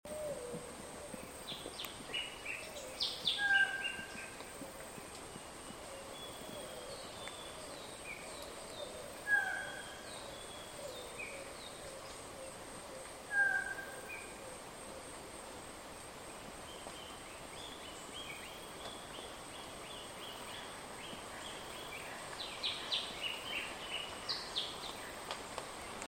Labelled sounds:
Obscure Honeyeater (Caligavis obscura)
- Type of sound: call
- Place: Kwatu Lodge, Ketu River (Elevala River tributary), Western Province, Papua New Guinea
- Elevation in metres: 40
- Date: 2013-08-05 16:00
- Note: This usual sweet liquid call